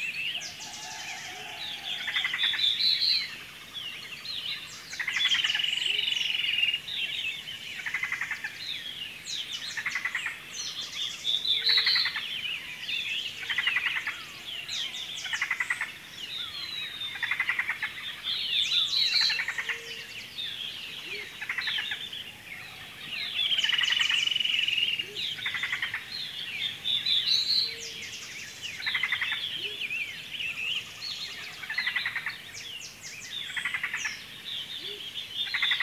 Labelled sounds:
Henna-hooded Foliage-gleaner (Clibanornis erythrocephalus)
- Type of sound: song